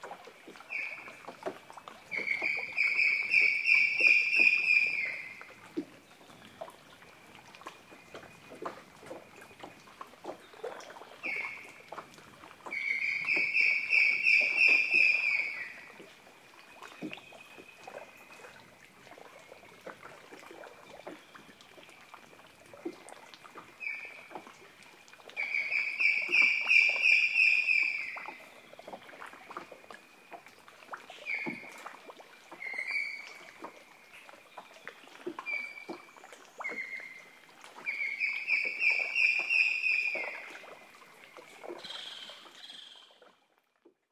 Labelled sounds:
Blue-breasted Kingfisher (Halcyon malimbica)
- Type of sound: song
- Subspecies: forbesi
- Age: adult
- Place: Estuaire du Gabon, Gabon
- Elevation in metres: 10
- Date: 2022-11-01 13:00
- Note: In a mangrove bordering a large estuary